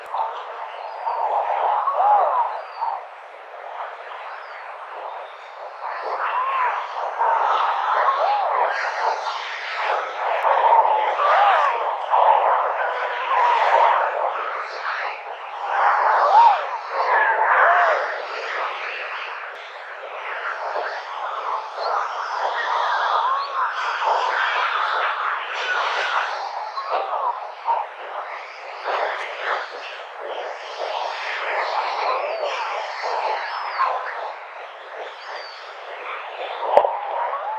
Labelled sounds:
Yelkouan Shearwater (Puffinus yelkouan)
- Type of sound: song
- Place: Hyères, Var, Provence-Alpes-Côte d'Azur, France
- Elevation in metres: 60
- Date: 2017-06-20 23:00